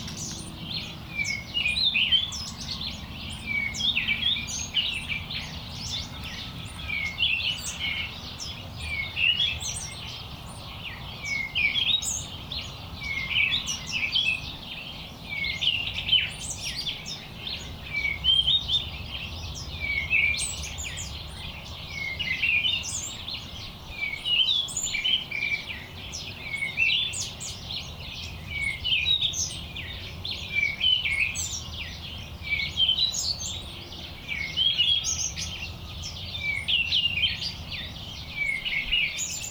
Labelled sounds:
Cape Robin-Chat (Cossypha caffra)